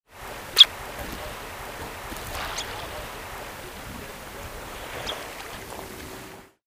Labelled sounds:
Sanderling (Calidris alba)
- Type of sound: flight call
- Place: Sirmione, Provincia di Brescia, Lombardia, Italy
- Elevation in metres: 70
- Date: 2018-09-15 11:55